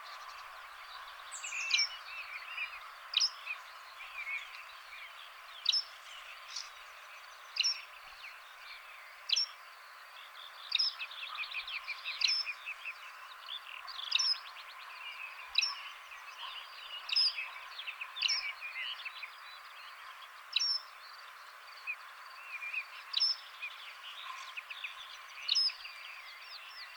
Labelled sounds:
Great Grey Shrike (Lanius excubitor)
- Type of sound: song